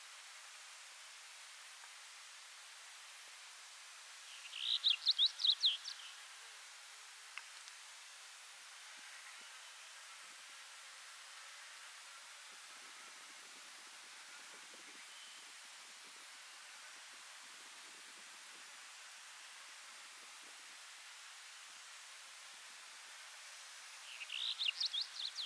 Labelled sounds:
Striolated Bunting (Emberiza striolata)
- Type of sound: song
- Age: adult
- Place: Dahab, South Sinai Governorate, Wadi Seyal, Egypt
- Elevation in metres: 120
- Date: 2024-03-02 09:25